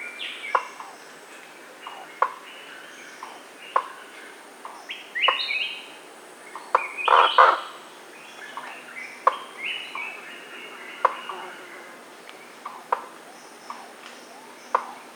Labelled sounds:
Red-billed Malkoha (Zanclostomus javanicus)